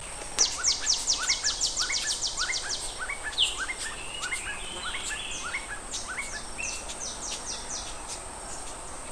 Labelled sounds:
Spotted Wren (Campylorhynchus gularis)
- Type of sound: song
- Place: El Naranjo area, San Luis Potosí, Mexico
- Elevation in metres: 200
- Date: 2000-06-06 10:00
- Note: ID certainty 100%. (Archiv. tape 104 side B track 13 seq. A)